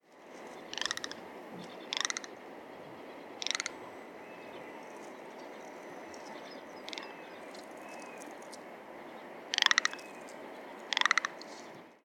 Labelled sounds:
Rock Ptarmigan (Lagopus muta)
- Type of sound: song
- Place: Stekenjokk, Lappland, Sweden
- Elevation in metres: 800
- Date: 2020-06-11 04:00